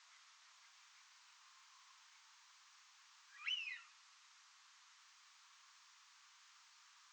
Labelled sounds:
Eurasian Wigeon (Mareca penelope)
- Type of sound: flight call, nocturnal flight call
- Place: Nijmegen, Nijmegen, Gelderland, Netherlands
- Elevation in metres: 30
- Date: 2020-09-21 02:34